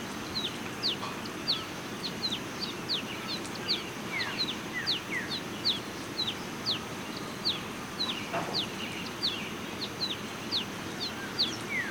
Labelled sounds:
Chestnut-bellied Seedeater (Sporophila castaneiventris)
- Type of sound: song